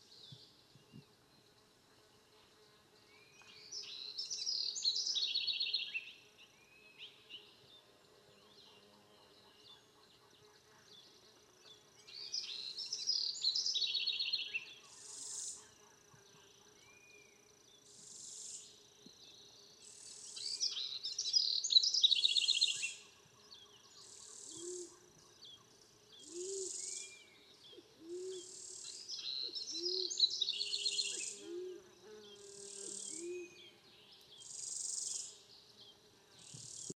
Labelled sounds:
Band-tailed Pigeon (Patagioenas fasciata)
- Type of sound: song